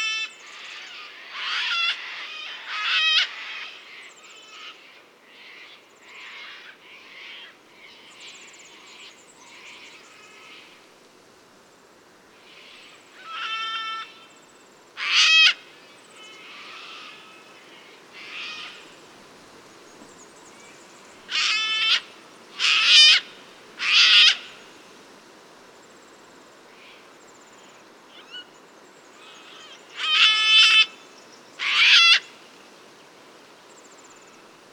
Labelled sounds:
Sulphur-crested Cockatoo (Cacatua galerita)
- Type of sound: call